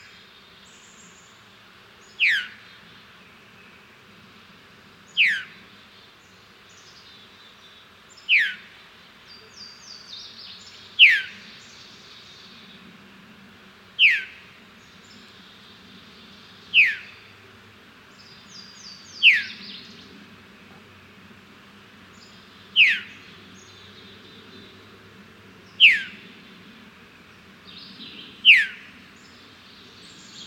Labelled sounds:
Veery (Catharus fuscescens)
- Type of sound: call
- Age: adult
- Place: Cow Path Lane, Hollis, Hillsborough County, New Hampshire, United States
- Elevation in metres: 90
- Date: 2021-05-20 05:40